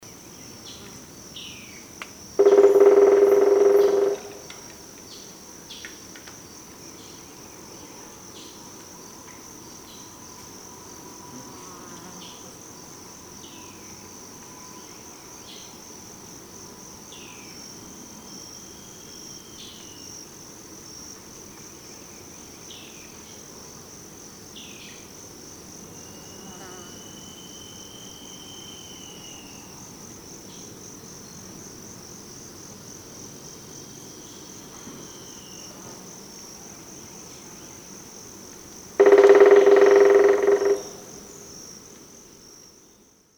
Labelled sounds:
Lineated Woodpecker (Dryocopus lineatus)
- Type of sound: drumming
- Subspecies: erythrops
- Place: Caraguatatuba, SP. Rio Mococa, Brazil
- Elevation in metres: 10
- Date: 2002-06-11 15:14
- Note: Same place and probably the same bird. 90% certain of ID